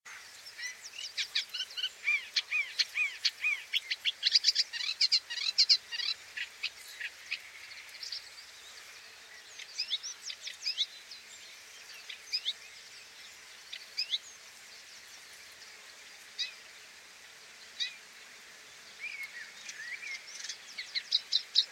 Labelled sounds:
Eurasian Reed Warbler (Acrocephalus scirpaceus)
- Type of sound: song
- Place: Montreuil-Bonnin, Vienne, Poitou-Charentes, France
- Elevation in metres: 110
- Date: 2011-05-09 09:30